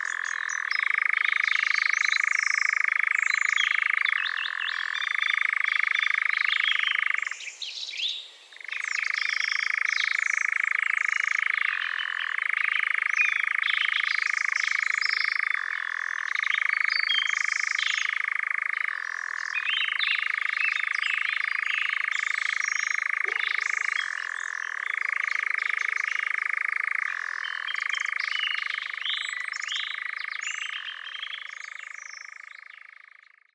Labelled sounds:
European Nightjar (Caprimulgus europaeus)
- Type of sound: song